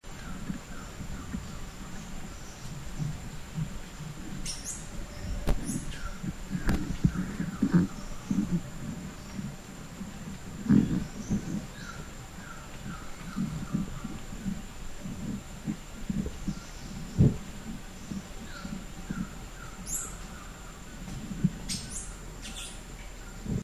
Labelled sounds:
Black-throated Hermit (Phaethornis atrimentalis)
- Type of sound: song
- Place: Puerto Lopez, Rio Humea (meta), Colombia
- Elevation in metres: 102
- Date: 2010-10-07 7:11